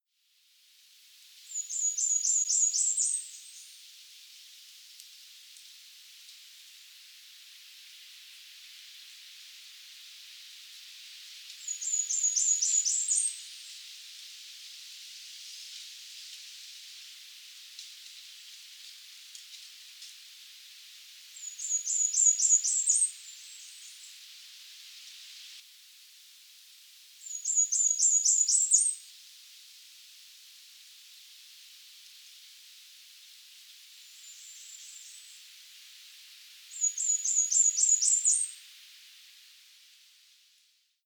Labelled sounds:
Blackburnian Warbler (Setophaga fusca)
- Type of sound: song
- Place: Locust Spring, Blue Grass, Highland County, Virginia, United States
- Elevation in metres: 1100
- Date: 2017-06-03 10:30
- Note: Field Number: VA2017 JRS 60 & VA2017 JRS 61 (combined)